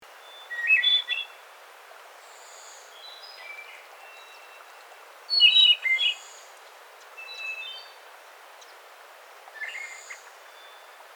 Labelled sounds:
Ruddy-capped Nightingale-Thrush (Catharus frantzii)
- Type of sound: song
- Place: Sendero Los Quetzales, Chiriqui Province, Panama
- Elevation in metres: 2300
- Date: 2009-03-21 16:55